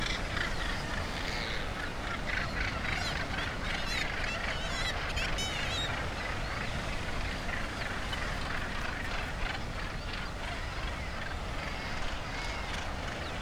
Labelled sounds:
Northern Gannet (Morus bassanus)
- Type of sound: call, flight call
- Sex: female, male
- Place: Bempton Cliffs, Flamborough Head, Northumberland, United Kingdom
- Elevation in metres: 40
- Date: 2014-06-21 07:18
- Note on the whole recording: Gannet colony soundscape ... RSPB Bempton Cliffs ... not filtered ... open lavalier mics on the end of a fishing net landing pole ... windblast ... bit of a swell at the bottom of the cliffs ... 1:12 bird arrives on nest